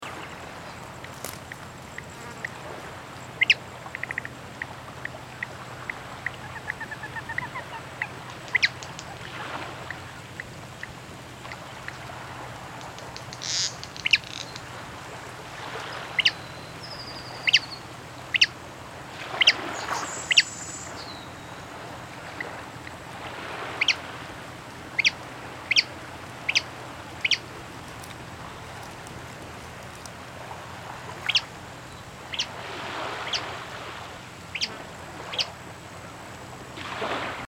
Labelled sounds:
Many-colored Rush Tyrant (Tachuris rubrigastra)
- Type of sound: call, song
- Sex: male
- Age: adult
- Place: Mostardas, State of Rio Grande do Sul, Brazil
- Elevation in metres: 10
- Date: 2019-11-22 06:30